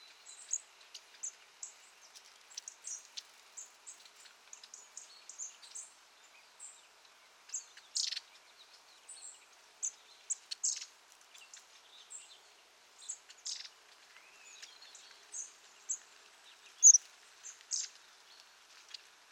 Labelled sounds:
Long-tailed Tit (Aegithalos caudatus)
- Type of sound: call